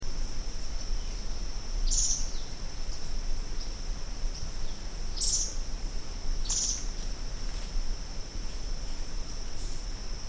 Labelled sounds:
Ochre-breasted Foliage-gleaner (Anabacerthia lichtensteini)
- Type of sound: song
- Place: Itajaí-mirim, Parque Nacional da Serra do Itajaí, Presidente Nereu, Santa Catarina, Brazil
- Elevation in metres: 400
- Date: 2009-04-02